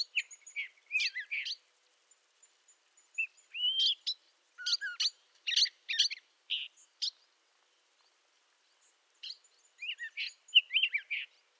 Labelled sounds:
Crissal Thrasher (Toxostoma crissale)
- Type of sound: song